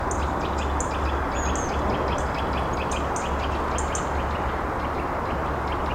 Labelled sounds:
Eurasian Nuthatch (Sitta europaea)
- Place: Ussac, Corrèze, Nouvelle-Aquitaine, France
- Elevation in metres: 170
- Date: 2020-11-24 08:00
- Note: With Erirub, there is a "Tuit" that i heard mant times but i have never know which species it is. Looks like Phycol or chickadee?